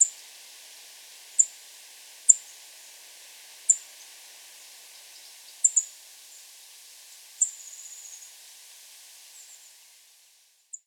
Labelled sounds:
Buff-barred Warbler (Phylloscopus pulcher)
- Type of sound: call